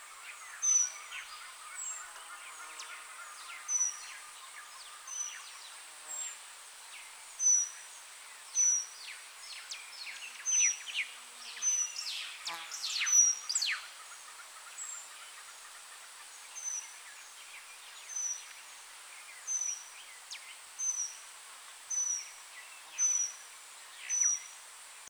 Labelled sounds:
Arnot's Chat (Myrmecocichla arnotti)
- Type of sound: call, song
- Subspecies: arnotti
- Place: Liwonde NP southern area, Machinga, Southern Region, Malawi
- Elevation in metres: 480
- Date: 2015-12-06 07:44